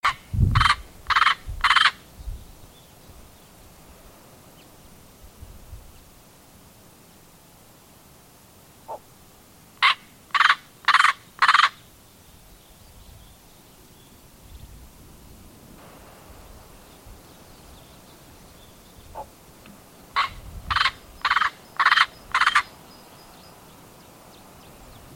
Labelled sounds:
Southern Black Korhaan (Afrotis afra)
- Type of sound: call
- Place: West Coast National Park, West Coast DC, Western Cape, South Africa
- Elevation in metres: 50
- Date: 2015-10-16 10:30
- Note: Male bird seen calling from the roadside in coastal shrubland in spring